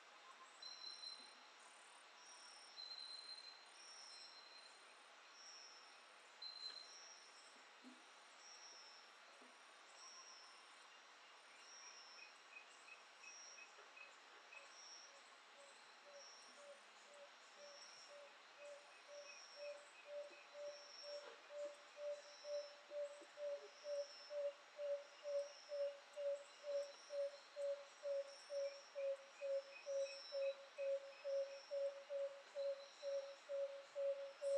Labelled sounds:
Tawny-bellied Screech Owl (Megascops watsonii)
- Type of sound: song